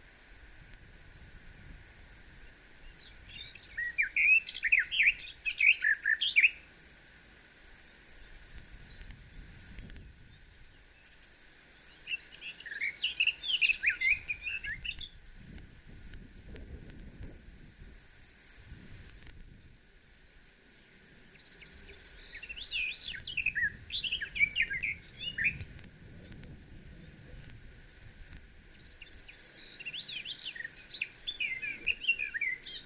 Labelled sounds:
Garden Warbler (Sylvia borin)
- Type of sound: song